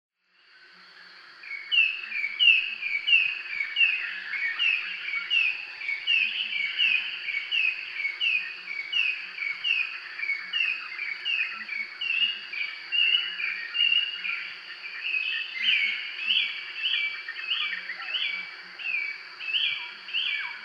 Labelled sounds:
African Thrush (Turdus pelios)
- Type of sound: song
- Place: Nyachisala Forest, Kakoma, Mwinilunga, Northwestern Province, Zambia
- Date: 2019-09-18 05:45